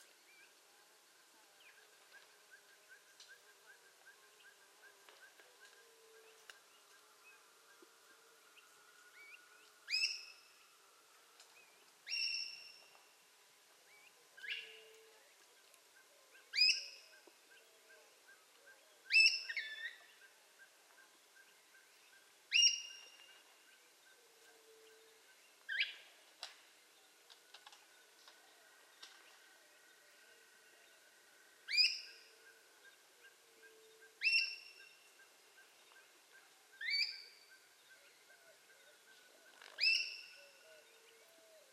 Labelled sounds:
Nutting's Flycatcher (Myiarchus nuttingi)